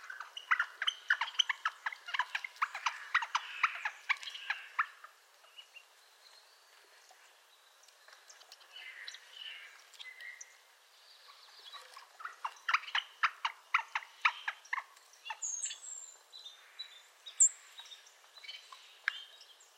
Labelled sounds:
Northern Flicker (Colaptes auratus)